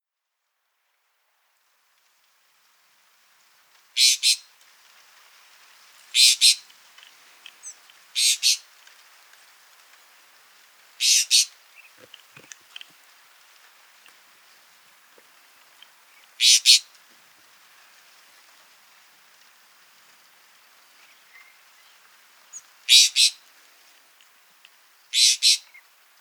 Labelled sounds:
Yellow-billed Shrike (Corvinella corvina)
- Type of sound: alarm call
- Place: Caio, Cacheu, Guinea-Bissau
- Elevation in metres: 0
- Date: 2020-01-16 13:21